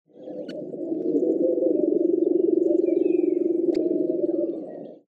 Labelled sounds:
Common Buttonquail (Turnix sylvaticus)
- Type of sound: soft purring
- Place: Punda Maria area, Kruger National Park, Limpopo, South Africa
- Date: 2013-02-08 08:00